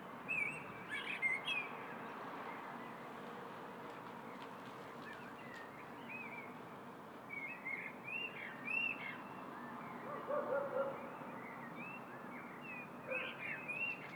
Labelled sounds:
Common Blackbird (Turdus merula)
- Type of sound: song